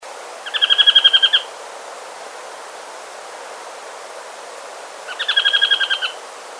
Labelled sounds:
Diademed Tapaculo (Scytalopus schulenbergi)
- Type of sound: call
- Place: Ollantaytambo-Quillabamba road, Cuzco, Peru
- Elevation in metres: 3700
- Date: 2003-05-15 07:00
- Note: Originally uploaded as Puna Tapaculo Scytalopus simonsi; ID corrected by Niels Krabbe. See forum entry 25009 for discussion